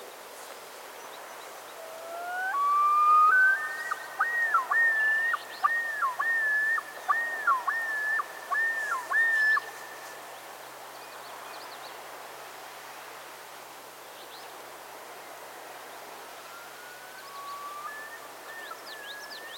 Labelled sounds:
Common Loon (Gavia immer)
- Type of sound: song